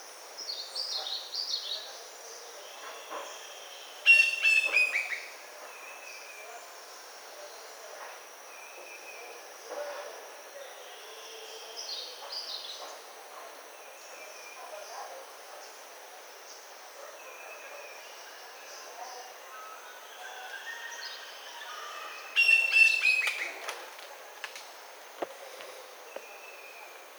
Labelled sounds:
Cinnamon Woodpecker (Celeus loricatus)
- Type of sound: song